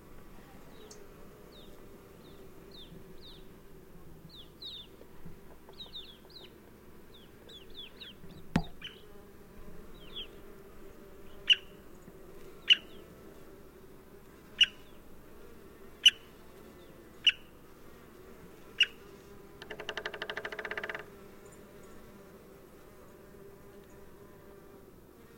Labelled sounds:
American Three-toed Woodpecker (Picoides dorsalis)